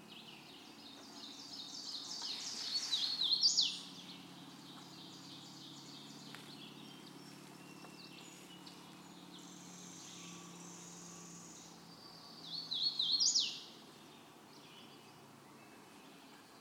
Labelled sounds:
Magnolia Warbler (Setophaga magnolia)
- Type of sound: song